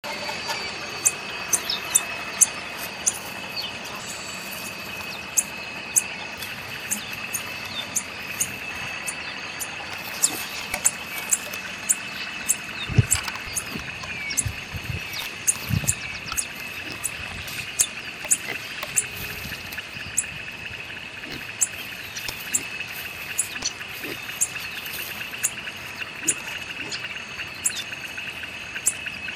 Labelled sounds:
White-tailed Goldenthroat (Polytmus guainumbi)
- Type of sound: alarm call, flight call
- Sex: female
- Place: Piscicultura - Goiânia, Goiânia, Goiás, Brazil
- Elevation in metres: 700
- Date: 2018-10-04 9:17